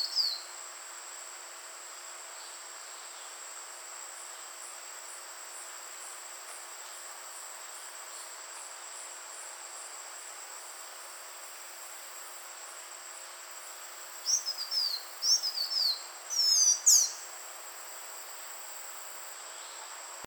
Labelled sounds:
Green Iora (Aegithina viridissima)
- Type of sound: song